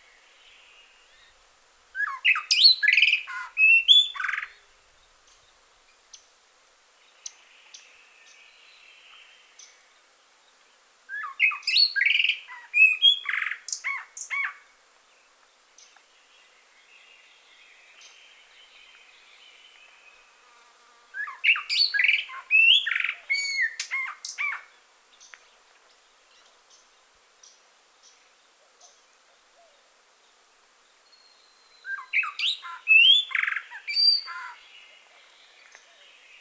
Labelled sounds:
Blue Mockingbird (Melanotis caerulescens)
- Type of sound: song